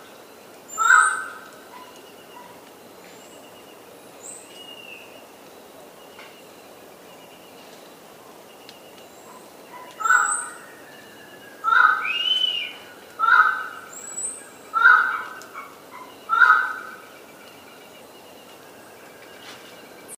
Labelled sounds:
Highland Tinamou (Nothocercus bonapartei)
- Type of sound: song